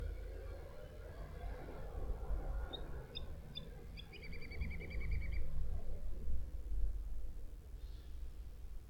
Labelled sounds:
Little Grebe (Tachybaptus ruficollis)
- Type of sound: song
- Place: Great Britain (near Knaresborough), North Yorkshire, England, United Kingdom
- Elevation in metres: 60
- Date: 2019-08-02 23:30
- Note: New to nocmig but a long term birder but very unfamiliar with this song, using a tascam dr-05 and parabolic with a basic mic at the moment, suburban garden adjacent to overgrown paddock in the middle of town Any thoughts on what this may be?